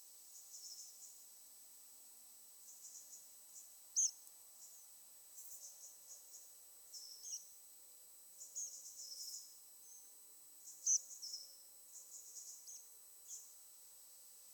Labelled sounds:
Tree Pipit (Anthus trivialis)
- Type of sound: flight call
- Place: Hov, Uppsala, Uppsala län, Sweden
- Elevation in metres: 30
- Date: 2019-08-20 06:30
- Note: Recorded in garden. Two or more indivdes flied over